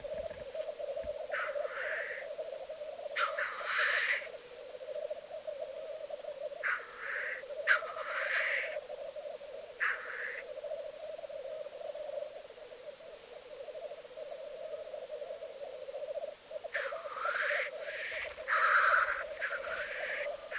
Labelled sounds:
Black Grouse (Lyrurus tetrix)
- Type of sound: lekking